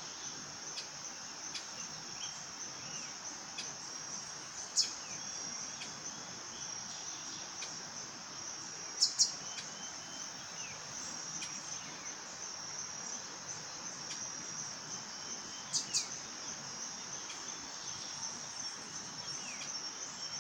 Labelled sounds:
Red-crowned Ant Tanager (Habia rubica)
- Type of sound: call